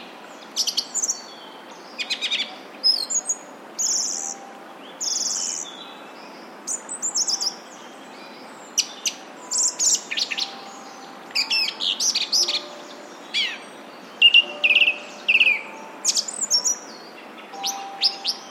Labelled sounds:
Song Thrush (Turdus philomelos)
- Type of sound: song